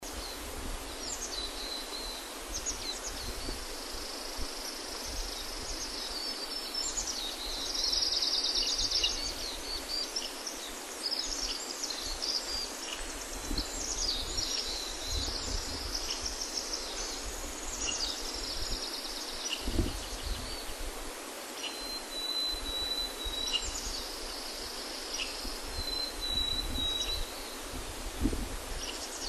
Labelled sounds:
Mountain Chickadee (Poecile gambeli)
- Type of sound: call, song
- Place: Shuttleworth Creek Rd, Okanagan, British Columbia, Canada
- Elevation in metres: 1500
- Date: 2012-05-27 09:00
- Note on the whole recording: Song from 0:21